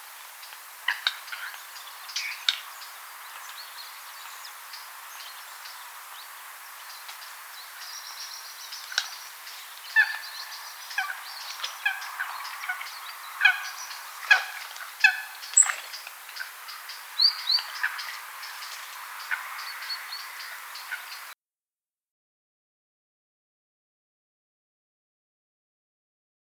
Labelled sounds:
Eurasian Coot (Fulica atra)
- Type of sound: call